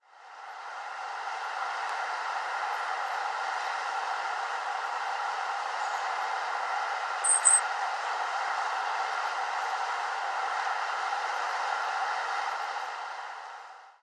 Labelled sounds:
Goldcrest (Regulus regulus)
- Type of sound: nocturnal flight call
- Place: Landsort, Nynäshamn Municipality, Stockholms län, Sweden
- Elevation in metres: 40
- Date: 2021-10-09 01:00